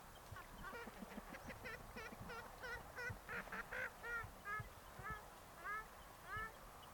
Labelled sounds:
Western Swamphen (Porphyrio porphyrio)
- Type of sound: call
- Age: adult
- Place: Saintes-Maries-de-la-Mer, Bouches-du-Rhône, Provence-Alpes-Côte d'Azur, France
- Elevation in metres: 0
- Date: 2020-10-18 19:50
- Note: Many different individuals at this place, i heard a lot of interaction and probable social calls